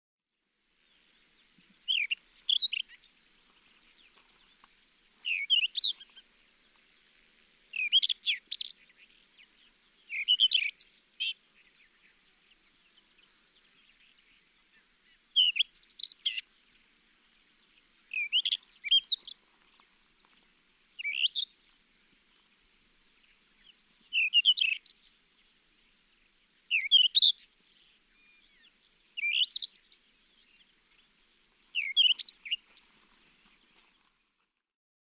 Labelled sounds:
Rufous-tailed Scrub Robin (Cercotrichas galactotes)
- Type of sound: song
- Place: Kanshengel, Kazakhstan
- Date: 2023-05-25 10:00